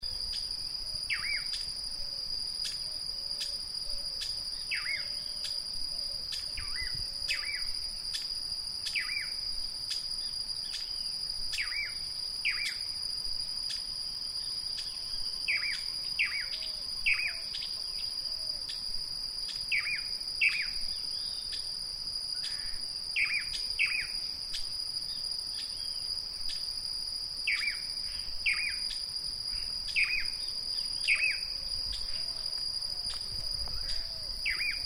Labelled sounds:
Blue Manakin (Chiroxiphia caudata)
- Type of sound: song
- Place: Reserva Yasi Yatere (area PP Mocona), El Soberbio, Guarani, Misiones, Argentina
- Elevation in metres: 140
- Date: 2012-12-29 08:00